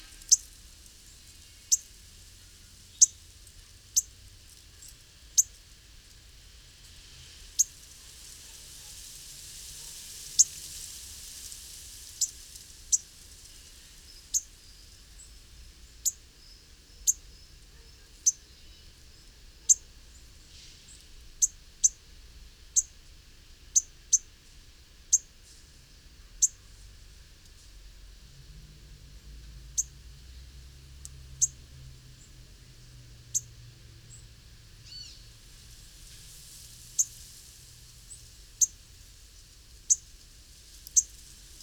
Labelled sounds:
Nashville Warbler (Leiothlypis ruficapilla)
- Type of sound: call
- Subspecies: ruficapilla
- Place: Oaxaca, Oaxaca, Oaxaca, Mexico
- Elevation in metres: 1600
- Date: 2018-01-17 16:30